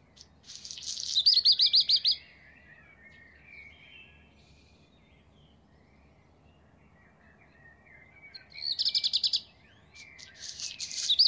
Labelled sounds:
Black Redstart (Phoenicurus ochruros)
- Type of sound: song